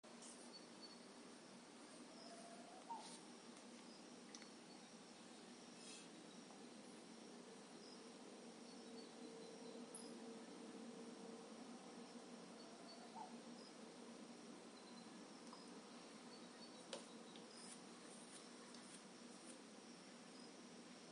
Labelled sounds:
Tropical Screech Owl (Megascops choliba)
- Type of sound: song
- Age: adult
- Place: Res. Ducal, bou. Raúl Leoni, urb. Caurimare, mun. Baruta, Ccs, Miranda, Venezuela
- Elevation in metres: 855
- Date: 2019-11-05 04:37
- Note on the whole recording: ecosistema urbano altamente intervenido